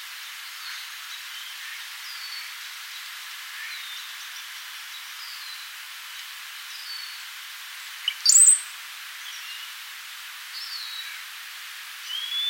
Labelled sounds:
Brown-headed Cowbird (Molothrus ater)
- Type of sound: song